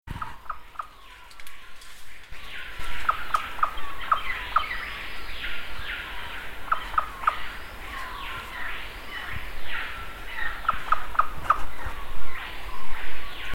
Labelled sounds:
Green-backed Trogon (Trogon viridis)
- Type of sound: call
- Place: Cerros del Sira, Peru
- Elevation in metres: 700
- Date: 2010-07-19